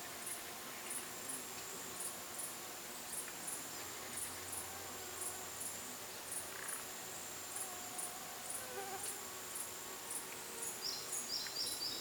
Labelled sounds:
Red-breasted Flycatcher (Ficedula parva)
- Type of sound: song